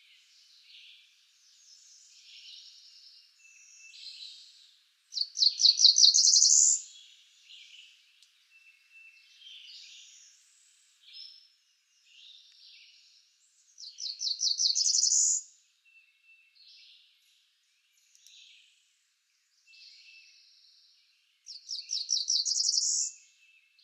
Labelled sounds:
Cerulean Warbler (Setophaga cerulea)
- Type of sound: song